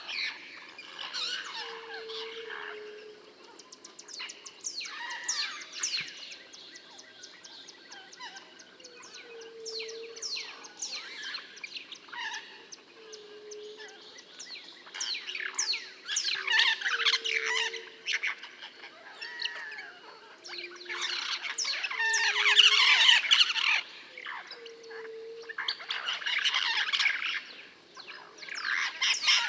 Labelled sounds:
White-fronted Amazon (Amazona albifrons)
- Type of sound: call